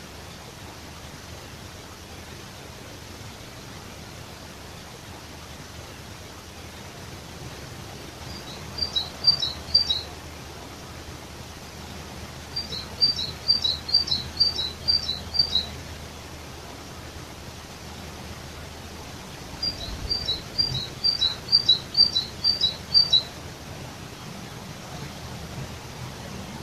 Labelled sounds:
Great Tit (Parus major)
- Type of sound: song